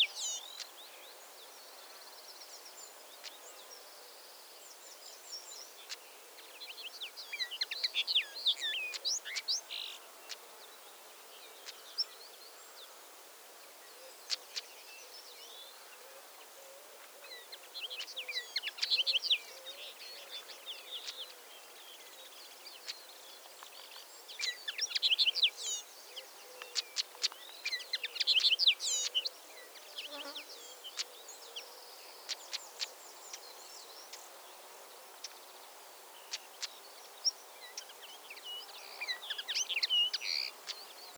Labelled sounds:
Common Linnet (Linaria cannabina)